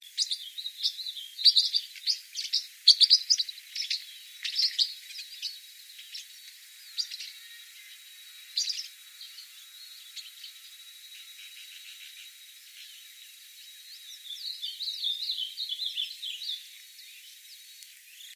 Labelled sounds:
Spectacled Parrotlet (Forpus conspicillatus)
- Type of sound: song
- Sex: female, male
- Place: Reserva Natural La Montaña del Ocaso, Quimbaya, Quindío, Colombia
- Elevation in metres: 1000
- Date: 2010-04-25 08:30
- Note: Ref OCA 118